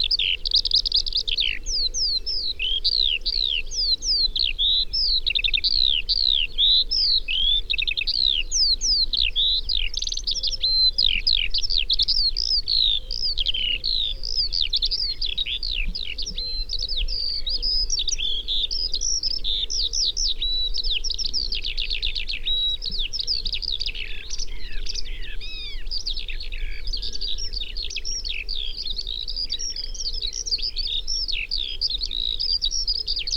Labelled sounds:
Eurasian Skylark (Alauda arvensis)
- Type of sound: song